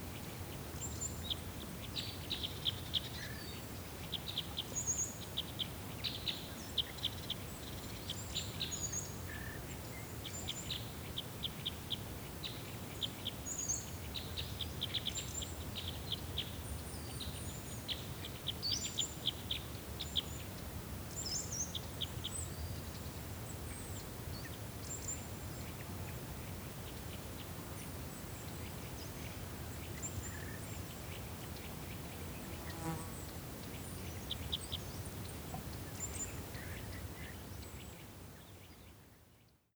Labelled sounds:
Red Crossbill (Loxia curvirostra)